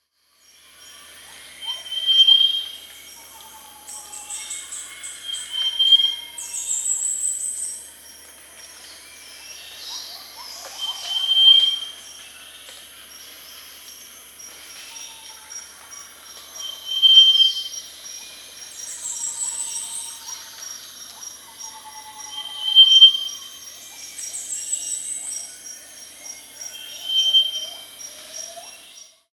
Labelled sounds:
Rufous-winged Philentoma (Philentoma pyrhoptera)
- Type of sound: song
- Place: Rainforest Discovery Centre, Sandakan, Sabah, Malaysia
- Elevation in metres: 50
- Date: 2015-07-22 08:00